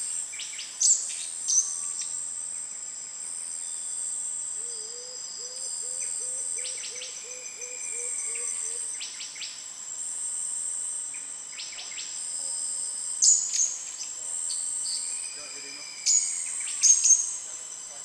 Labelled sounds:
Edwards's Fig Parrot (Psittaculirostris edwardsii)
- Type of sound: Calls